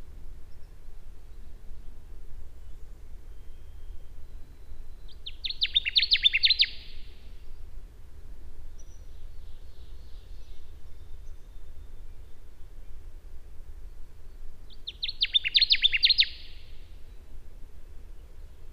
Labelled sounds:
Connecticut Warbler (Oporornis agilis)
- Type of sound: song